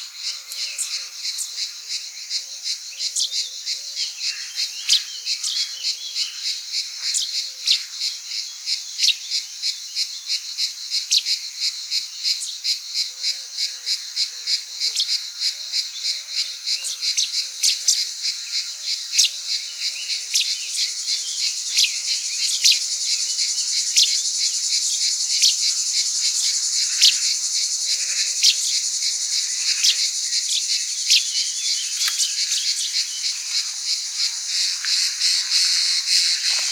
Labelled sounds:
Common Chaffinch (Fringilla coelebs)